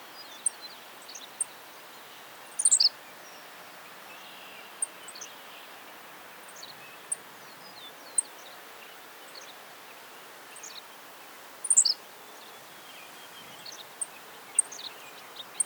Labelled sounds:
Henslow's Sparrow (Centronyx henslowii)